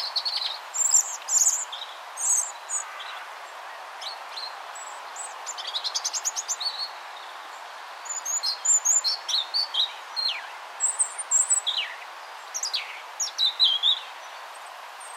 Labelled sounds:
European Robin (Erithacus rubecula)
- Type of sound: subsong